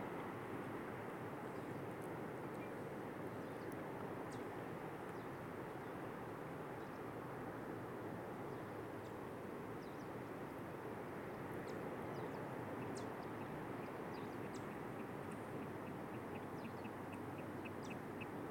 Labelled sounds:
Water Rail (Rallus aquaticus)
- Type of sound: call
- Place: La Pergola, Sainte-Marie, Pyrénées-Orientales, Occitanie, France
- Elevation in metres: 0
- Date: 2024-03-28 19:20